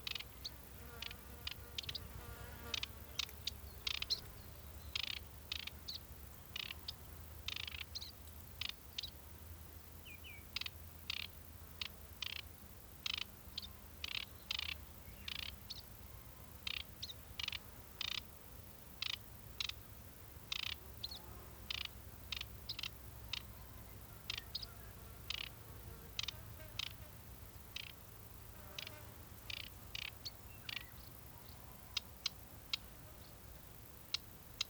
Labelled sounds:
Sedge Warbler (Acrocephalus schoenobaenus)